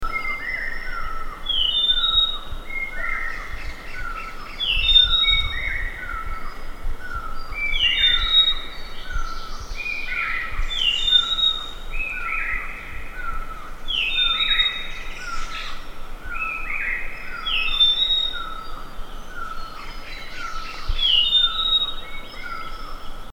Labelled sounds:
Large Niltava (Niltava grandis)
- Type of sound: song
- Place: Eaglenest Wildlife Sanctuary, Arunachal Pradesh, India
- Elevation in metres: 1600
- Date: 2012-04-24 10:10
- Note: Natural calls. Seen well, calling from mid storey in good forest. Same male as XC106753